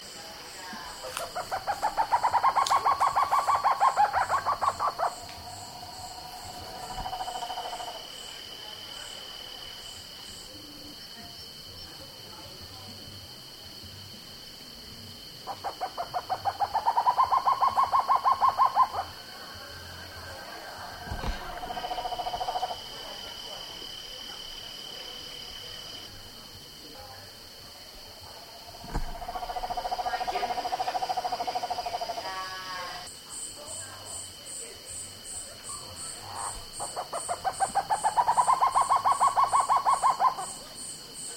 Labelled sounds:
Long-tufted Screech Owl (Megascops sanctaecatarinae)
- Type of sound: song
- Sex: female, male
- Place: Urussanga, Santa Catarina, Brazil
- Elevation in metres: 250
- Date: 2013-06-12 21:00